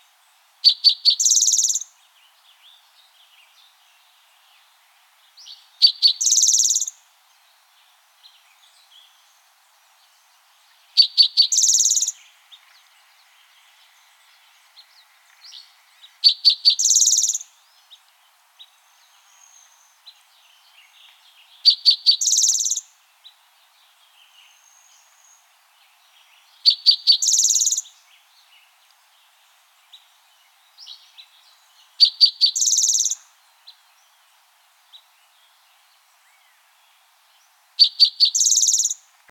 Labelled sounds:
Spotted Towhee (Pipilo maculatus)
- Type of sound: song